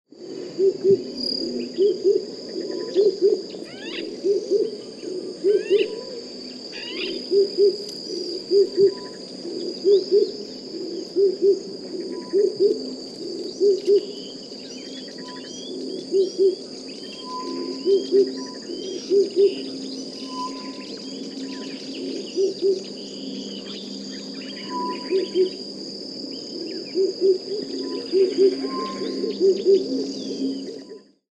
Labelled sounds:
Red-eyed Dove (Streptopelia semitorquata)
- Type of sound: alternative song
- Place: Shakawe River Lodge area, Botswana
- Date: 2016-11-20 18:00